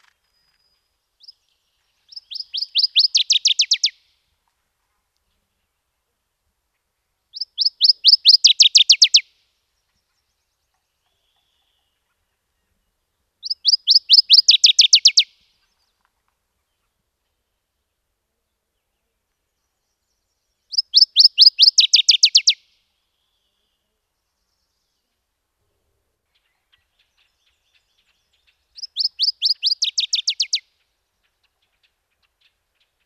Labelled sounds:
Northern Waterthrush (Parkesia noveboracensis)
- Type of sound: song